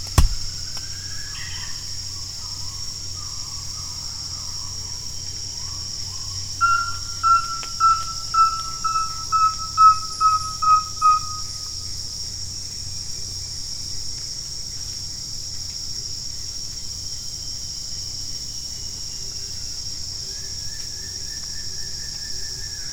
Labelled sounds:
Rusty-belted Tapaculo (Liosceles thoracicus)
- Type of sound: song